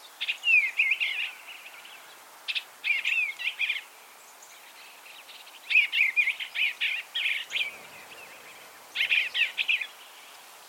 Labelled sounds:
Eastern Bluebird (Sialia sialis)
- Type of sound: song